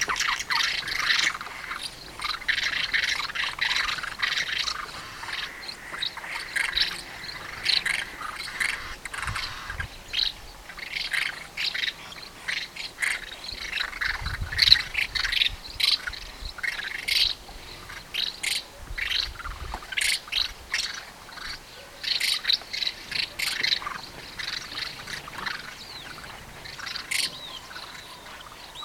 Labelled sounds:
Common House Martin (Delichon urbicum)